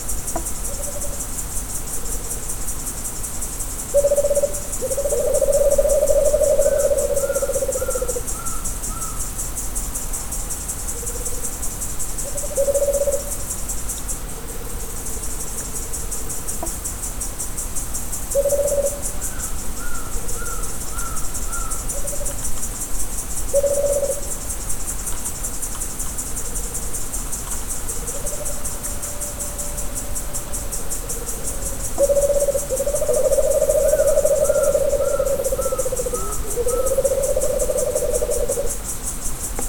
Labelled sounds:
Rufous-capped Motmot (Baryphthengus ruficapillus)